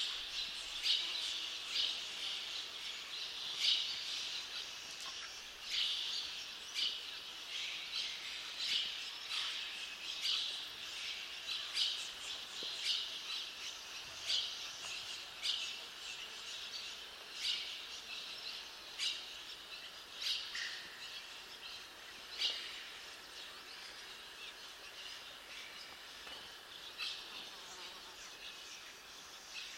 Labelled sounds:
American Cliff Swallow (Petrochelidon pyrrhonota)